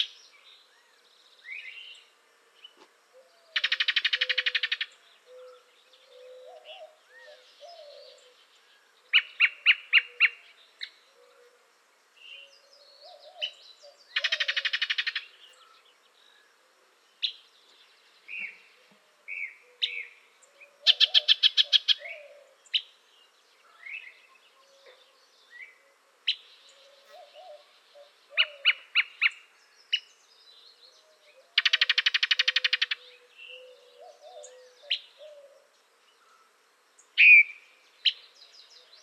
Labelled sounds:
Yellow-breasted Chat (Icteria virens)
- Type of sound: song